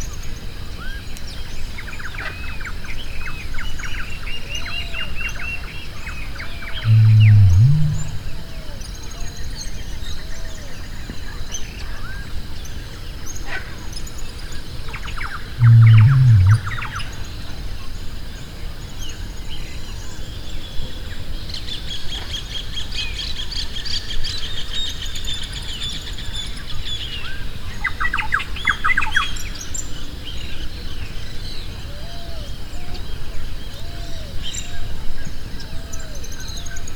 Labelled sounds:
Greater Rhea (Rhea americana)
- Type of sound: song